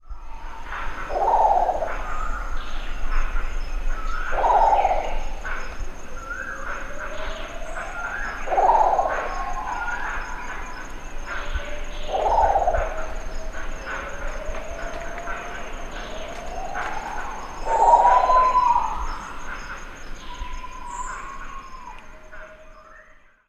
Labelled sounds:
Coral-billed Ground Cuckoo (Carpococcyx renauldi)
- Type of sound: call
- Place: Khao Yai, Thailand
- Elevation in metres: 500